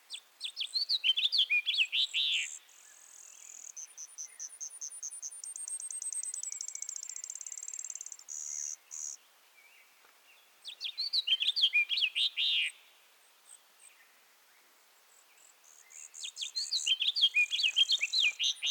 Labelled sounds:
Brewer's Sparrow (Spizella breweri)
- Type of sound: song